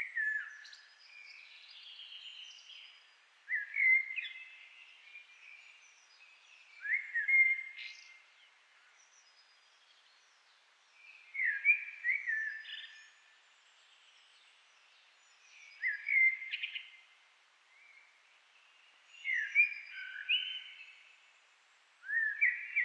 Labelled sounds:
Common Blackbird (Turdus merula)
- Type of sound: song